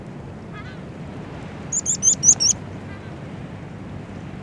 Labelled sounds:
Meadow Pipit (Anthus pratensis)
- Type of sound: flight call
- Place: Derrynafinnia, County Cork, Ireland
- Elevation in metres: 0
- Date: 2022-04-16 08:00